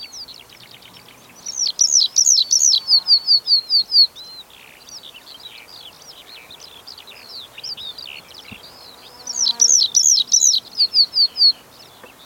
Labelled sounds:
Tree Pipit (Anthus trivialis)
- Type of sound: song